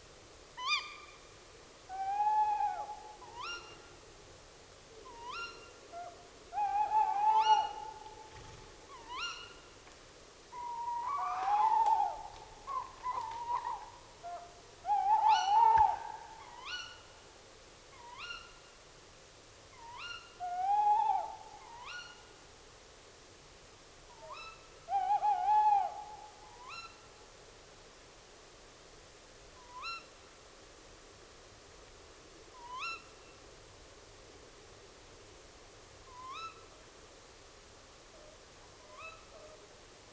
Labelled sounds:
Tawny Owl (Strix aluco)
- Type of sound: duet